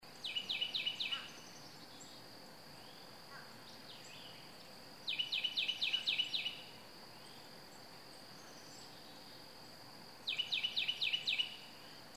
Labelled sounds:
Carolina Wren (Thryothorus ludovicianus)
- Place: St. Marks NWR, Wakulla County, Florida, United States
- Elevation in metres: 0
- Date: 2021-05-09 06:44